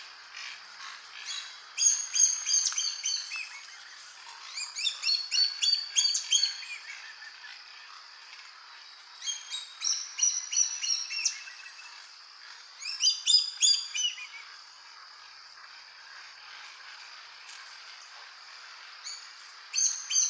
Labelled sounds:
Common Black Hawk (Buteogallus anthracinus)
- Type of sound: song
- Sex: female, male
- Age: adult
- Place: Costa del Este, near Panama City, Panama
- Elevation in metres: 0
- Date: 2020-05-14 06:40